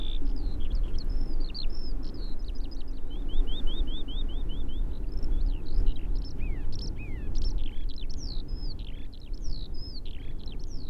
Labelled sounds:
Eurasian Skylark (Alauda arvensis)
- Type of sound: song
- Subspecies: arvensis
- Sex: male
- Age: adult
- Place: Ryedale District, (near West Lutton), North Yorkshire, England, United Kingdom
- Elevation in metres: 90
- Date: 2021-03-26 07:55